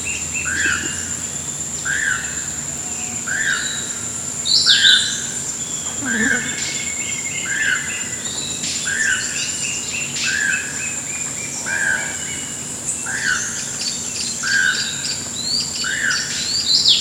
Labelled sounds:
Choco Toucan (Ramphastos brevis)
- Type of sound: song